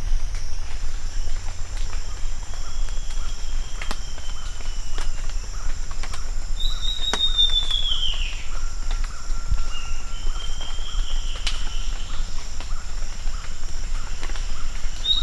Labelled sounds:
Southern Chestnut-tailed Antbird (Sciaphylax hemimelaena)
- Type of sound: song